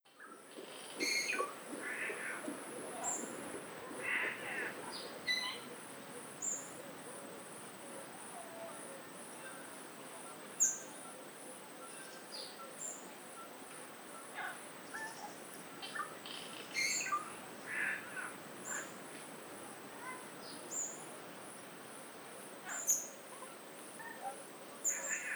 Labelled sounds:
Splendid Starling (Lamprotornis splendidus)
- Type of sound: call
- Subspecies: splendidus
- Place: Lagune SW Ouidah, Atlantique, Benin
- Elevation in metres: 10
- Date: 2018-12-02 07:30